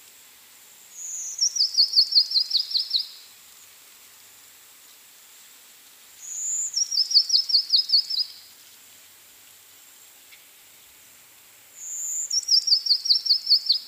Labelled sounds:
Bachman's Sparrow (Peucaea aestivalis)
- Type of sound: song